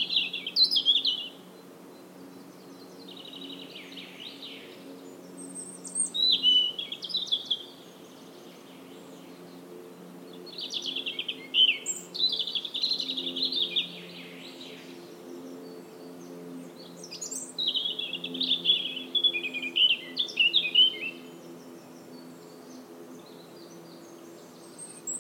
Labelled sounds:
European Robin (Erithacus rubecula)
- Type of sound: song